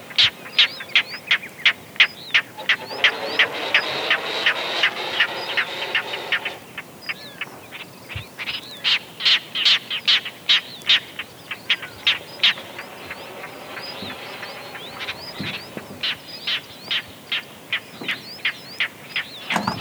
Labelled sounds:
Wood Snipe (Gallinago nemoricola)